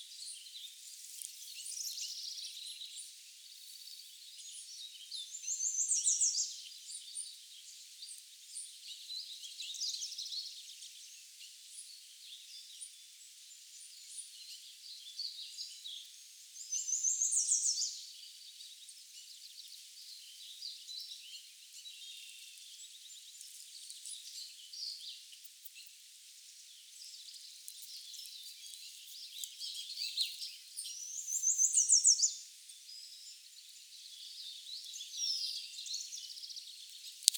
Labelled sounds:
American Yellow Warbler (Setophaga aestiva)
- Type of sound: song